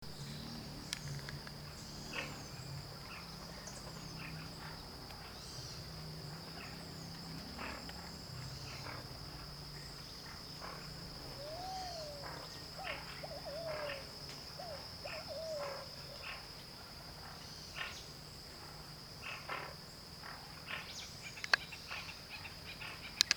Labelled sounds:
Plain Chachalaca (Ortalis vetula)
- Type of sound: call
- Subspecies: vetula
- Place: El Tizatillo, near Tegucigalpa, Honduras
- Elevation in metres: 1300
- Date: 2016-09-03 08:00